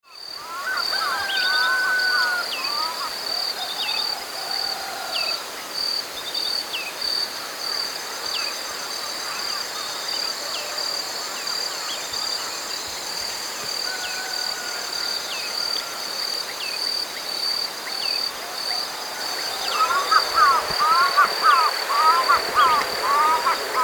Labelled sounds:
Giant Snipe (Gallinago undulata)
- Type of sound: flight display
- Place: El Pauji, Venezuela
- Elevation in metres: 900
- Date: 2010-12-06
- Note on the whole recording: early morning at dawn ; neat wing noise at the second main 'stanza'